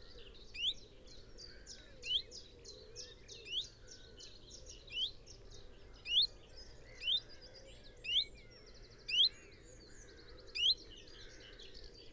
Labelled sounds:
Common Chiffchaff (Phylloscopus collybita)